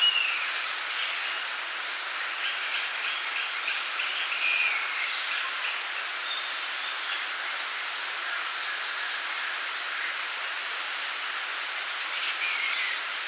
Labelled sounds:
Venezuelan Flycatcher (Myiarchus venezuelensis)
- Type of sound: call